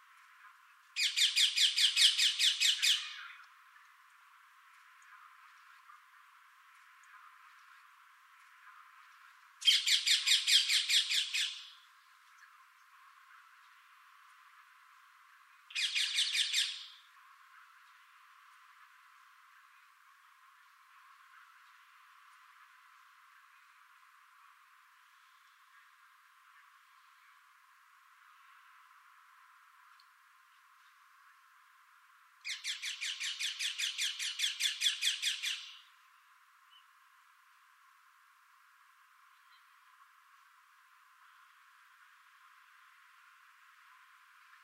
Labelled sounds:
Rose-ringed Parakeet (Psittacula krameri)
- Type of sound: call